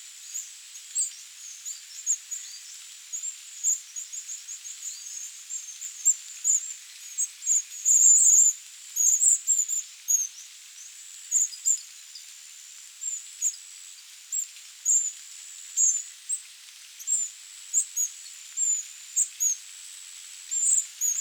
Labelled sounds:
Red-browed Finch (Neochmia temporalis)
- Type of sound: call